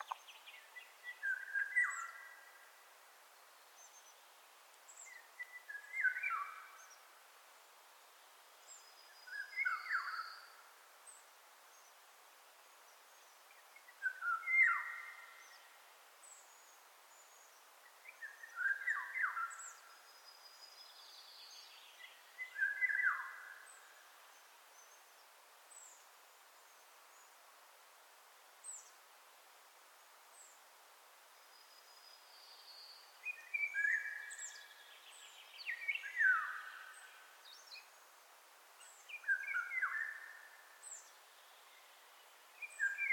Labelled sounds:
Eurasian Golden Oriole (Oriolus oriolus)